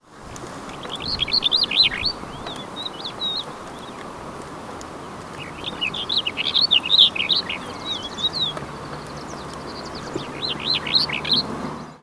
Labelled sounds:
Arabian Wheatear (Oenanthe lugentoides)
- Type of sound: song
- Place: Tawi Atayr, Dhofar Governorate, Oman
- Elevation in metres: 650
- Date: 2023-03-25 13:30